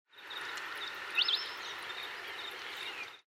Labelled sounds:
Chilean Tinamou (Nothoprocta perdicaria)